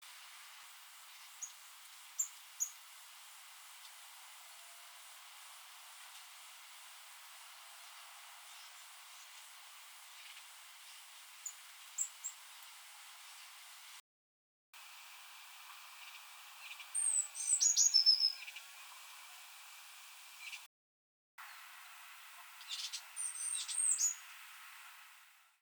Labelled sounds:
Eurasian Blue Tit (Cyanistes caeruleus)
- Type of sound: call
- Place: Mława (near Mlawa), Mława County, Masovian Voivodeship, Poland
- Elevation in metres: 140
- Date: 2013-08-07 11:30